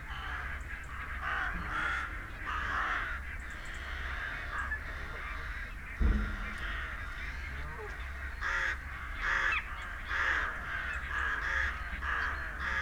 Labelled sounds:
Rook (Corvus frugilegus)